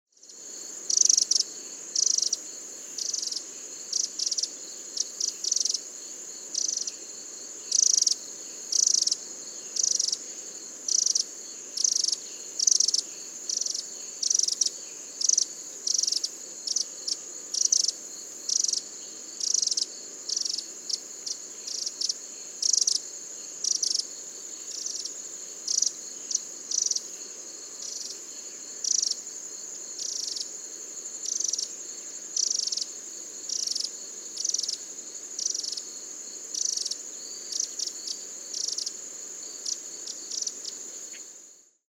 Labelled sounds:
Winter Wren (Troglodytes hiemalis)
- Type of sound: call
- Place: Chincoteague National Wildlife Refuge, Accomack County, Virginia, United States
- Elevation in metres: 0
- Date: 2017-10-23 10:30
- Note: Rattle or chatter call. In the undergrowth of mixed woodland. See forum discussion for ID